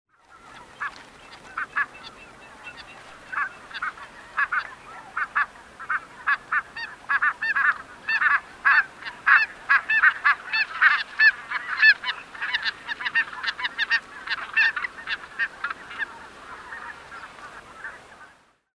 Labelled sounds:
Ross's Goose (Anser rossii)
- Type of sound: call, flight call
- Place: Vendel Road, Salton Sea NWR, Brawley, Imperial County, California, United States
- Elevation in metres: -70
- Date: 2018-01-29 14:20
- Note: two in flight, high-pitched calls from birds on ground in field